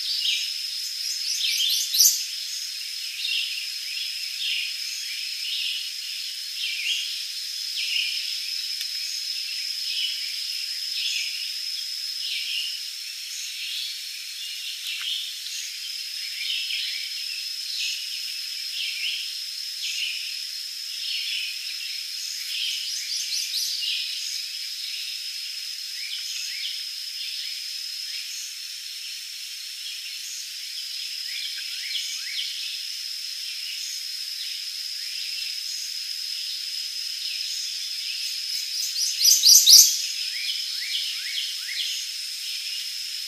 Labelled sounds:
Prothonotary Warbler (Protonotaria citrea)
- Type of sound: song
- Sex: male
- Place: Larry Mattonen Memorial Nature Trail, Lake Jacomo, Jackson County, Missouri, United States
- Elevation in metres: 260
- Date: 2016-07-03 16:00
- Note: Sings three times in recording. Agitated male singing in vicinity of nest (was observed carrying food to cavity in small tree uphill from edge of lake). Processed with amplification, low and high pass filters in Audacity. Same bird as recording XC345567